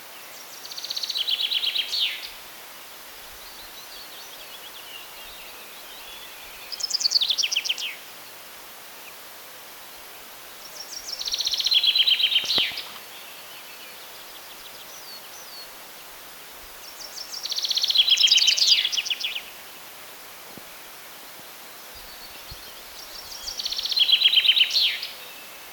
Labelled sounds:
Common Chaffinch (Fringilla coelebs)
- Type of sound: song
- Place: Salo, Southwest Finland, Finland
- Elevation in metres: 90
- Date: 2021-06-05 06:24
- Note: Boreal forest